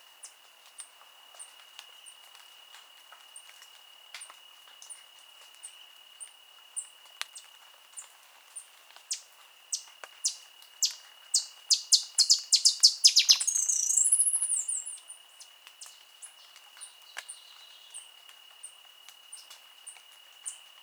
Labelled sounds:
Common Bush Tanager (Chlorospingus flavopectus)
- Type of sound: song